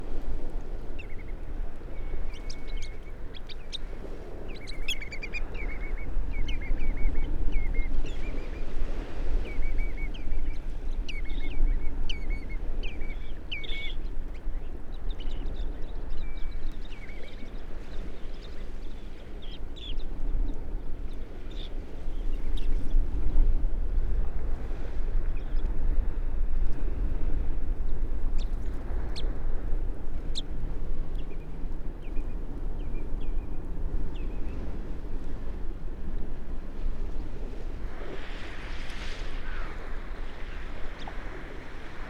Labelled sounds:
Sanderling (Calidris alba)
- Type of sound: call
- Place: Amble, Northumberland, England, United Kingdom
- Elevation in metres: 0
- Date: 2016-11-16 08:23